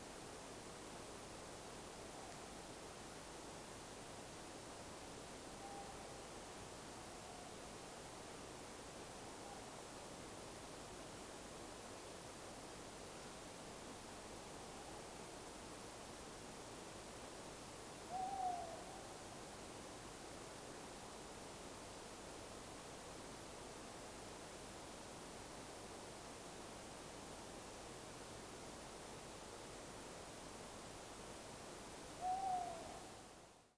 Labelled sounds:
Tawny Owl (Strix aluco)
- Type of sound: song